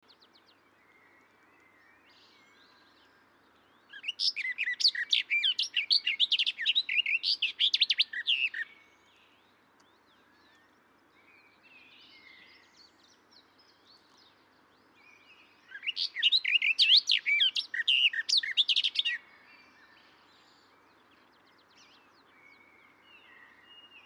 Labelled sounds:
Barred Warbler (Curruca nisoria)
- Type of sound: song
- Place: Mtskheta-Mtianeti, Georgia
- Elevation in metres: 1900
- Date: 2009-05-30 09:00